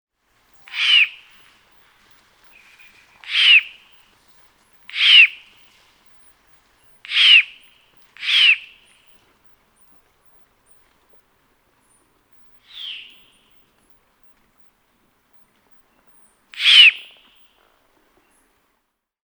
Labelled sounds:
Turquoise Jay (Cyanolyca turcosa)
- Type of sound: call
- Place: Ecuador Tandayapa Pass, Pichincha, Ecuador
- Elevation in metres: 1900
- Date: 2012-01-23 8:15